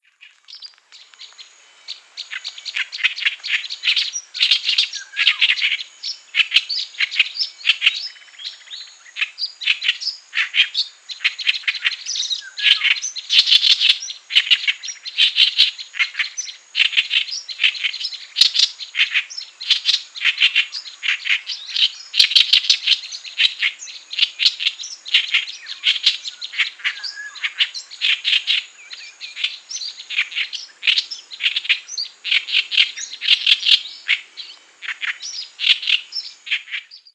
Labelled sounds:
Oriental Reed Warbler (Acrocephalus orientalis)
- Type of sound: song
- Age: adult
- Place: Singapore Kranji Marshes, Singapore
- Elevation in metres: 10
- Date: 2020-03-28 08:30